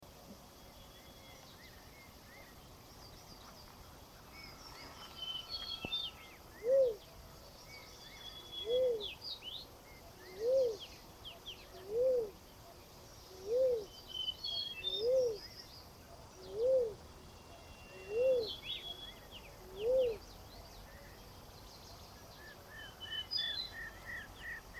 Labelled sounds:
Barred Cuckoo-Dove (Macropygia unchall)
- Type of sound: call
- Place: Lava6, Darjeeling, West Bengal, India
- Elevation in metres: 2000
- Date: 2016-05-23 06:30